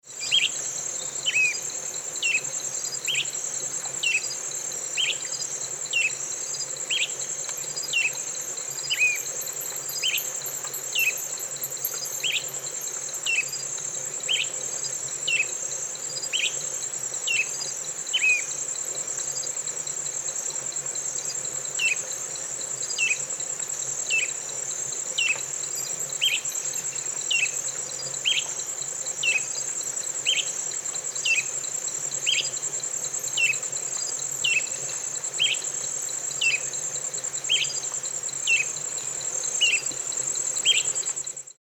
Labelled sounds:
Bran-colored Flycatcher (Myiophobus fasciatus)
- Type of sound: dawn song
- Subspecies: fasciatus
- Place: Roura, Cacao, bourg, French Guiana
- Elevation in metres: 19
- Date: 2010-07-07